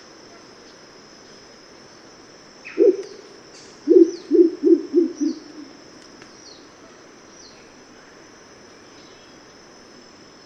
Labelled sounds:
Barking Imperial Pigeon (Ducula latrans)
- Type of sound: song